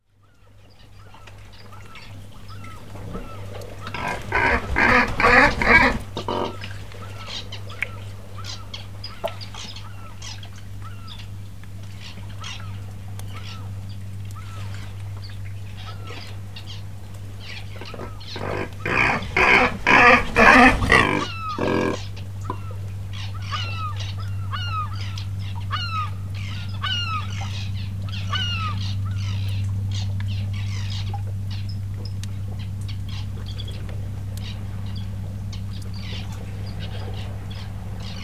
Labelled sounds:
Spotted Shag (Phalacrocorax punctatus)
- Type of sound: call
- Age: adult
- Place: Tawhitinui, Marlborough District, Marlborough, New Zealand
- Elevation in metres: 20
- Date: 2021-07-20 12:30
- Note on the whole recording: Passive recorder left for a few hours at a small Spotted Shag colony where birds just settling down, no eggs yet & most pairs still nest building - this is mainly bill an adult calling, with a bit of bill clapping, either from a single bird still trying to attract a mate or a pair not started nest-building yet